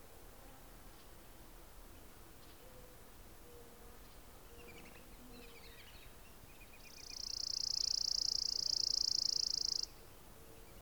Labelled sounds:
Chipping Sparrow (Spizella passerina)
- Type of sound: song